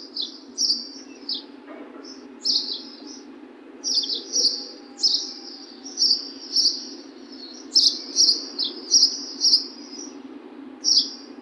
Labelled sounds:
House Sparrow (Passer domesticus)